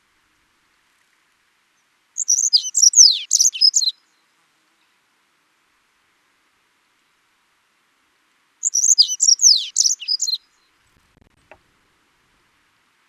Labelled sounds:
Hellmayr's Pipit (Anthus hellmayri)
- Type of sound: song